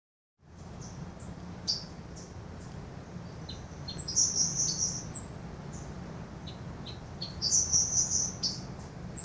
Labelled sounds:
Black-faced Grassquit (Melanospiza bicolor)
- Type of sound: song
- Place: Lakeview Drive Ponds, Bahamas
- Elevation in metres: 10
- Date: 2014-12-12 08:30